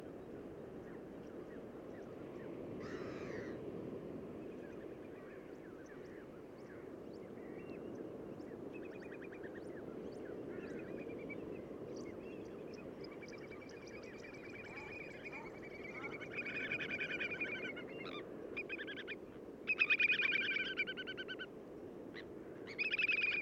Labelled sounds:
Eurasian Whimbrel (Numenius phaeopus)
- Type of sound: flight call
- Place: Coddstown, Wexford, County Wexford, Ireland
- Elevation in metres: 0
- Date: 2022-04-16 05:30